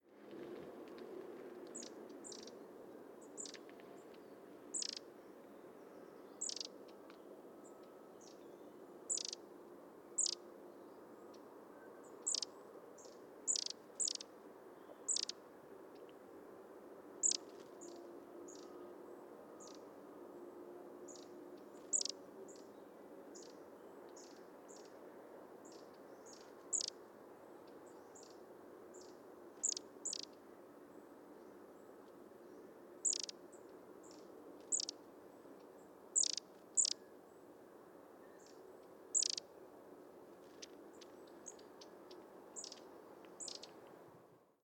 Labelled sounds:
Long-tailed Tit (Aegithalos caudatus)
- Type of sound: call
- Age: adult
- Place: Minaun, Waterford, County Waterford, Ireland
- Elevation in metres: 110
- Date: 2022-03-04 14:00